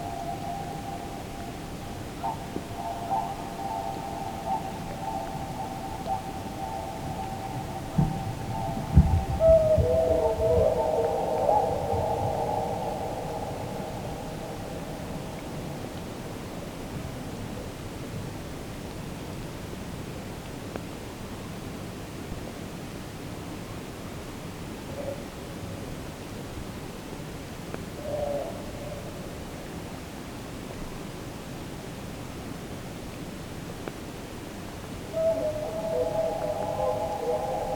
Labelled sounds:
Ural Owl (Strix uralensis)
- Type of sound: song